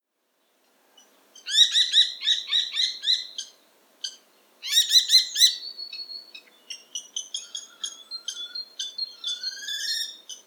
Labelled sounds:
Common Kestrel (Falco tinnunculus)
- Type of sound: call
- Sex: female, male
- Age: adult
- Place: Marval, Haute-Vienne, Nouvelle-Aquitaine, France
- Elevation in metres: 340
- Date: 2020-04-10 11:30
- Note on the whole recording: Pair arriving back to check out previously used nest site. this is 4th year (same pair?) Site on ledge under roof eaves of tall village house, 9m from ground. Birds excitedly calling from nest ledge and nearby tree